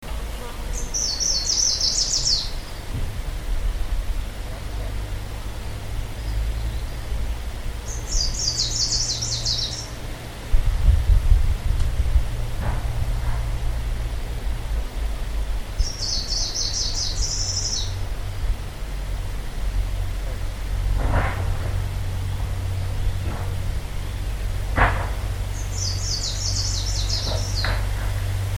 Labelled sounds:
Greenish Warbler (Phylloscopus trochiloides)
- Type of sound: song
- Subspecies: viridanus
- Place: Biebrza Marshes, Poland
- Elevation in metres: 80
- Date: 2011-06-09